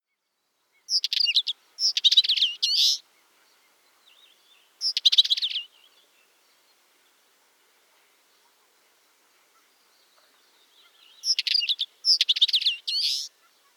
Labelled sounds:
Northern Wheatear (Oenanthe oenanthe)
- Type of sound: song
- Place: Træna, Nordland, Norway
- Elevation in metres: 0
- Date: 2015-05-23 07:00